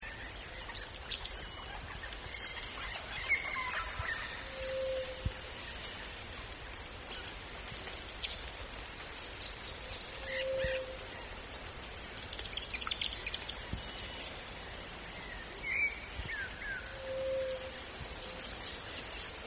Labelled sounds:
Sulphury Flycatcher (Tyrannopsis sulphurea)
- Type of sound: song
- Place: Alcantara, Maranhao (02º18’S, 44º22’’’W), Brazil
- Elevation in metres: 30
- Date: 2009-02-05